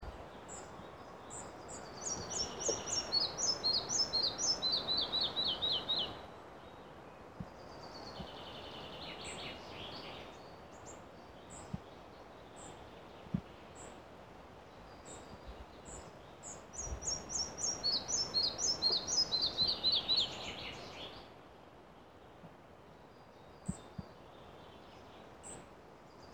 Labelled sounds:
Red-breasted Flycatcher (Ficedula parva)
- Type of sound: call, song
- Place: Björnö, Västerås, Sweden
- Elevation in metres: 30
- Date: 2018-05-18 08:00
- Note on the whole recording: Adult male with red breast. Singing from median hights in a spruce dominated forest with some undergrowth ofta hazel. Sunny but windy conditions